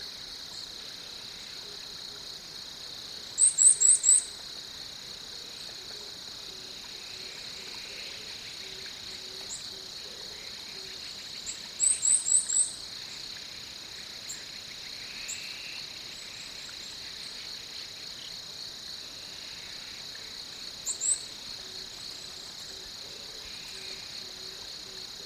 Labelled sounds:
Varied Tit (Sittiparus varius)
- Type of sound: call
- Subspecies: varius
- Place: Yesan-gun, Chungcheongnam-do, South Korea
- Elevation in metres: 80
- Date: 2014-09-08 08:00